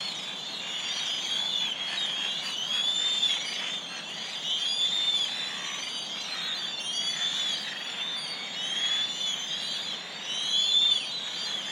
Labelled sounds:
Lesser Noddy (Anous tenuirostris)
- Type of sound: call, hatchling or nestling
- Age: adult
- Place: Bird Island, Seychelles
- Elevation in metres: 0
- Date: 2018-09-17 22:00
- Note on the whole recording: colony calls at night, mostly wailing of nestlings